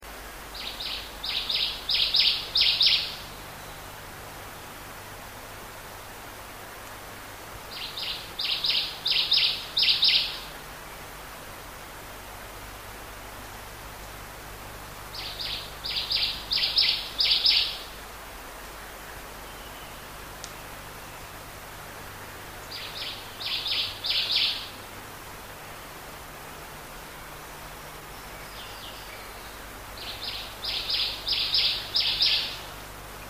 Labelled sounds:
Evergreen Forest Warbler (Bradypterus lopezi)
- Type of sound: song
- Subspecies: usambarae
- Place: Ndundulu, Udzungwa Mts, Iringa Region, Tanzania
- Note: Slow song form - but typical. Two individuals. According to Kennerley&Pearson (2010) (fantastic book - highly recommendable) the subspecies in the eastern arc and therefore also in Kisinga R. FR is usambarae - like in Mackworth-Praed&Grant